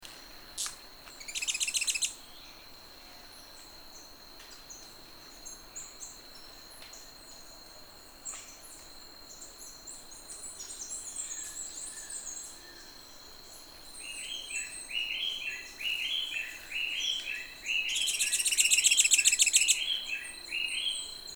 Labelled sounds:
Rufous-vented Whitetip (Urosticte ruficrissa)
- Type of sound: call
- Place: Santa Cecilia track, above Paquisha, Zamora-Chinchipe, Ecuador
- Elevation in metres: 1600
- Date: 2011-08-09 07:00
- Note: natural vocalization; a complicated call type from a female bird, typically given immediately upon perching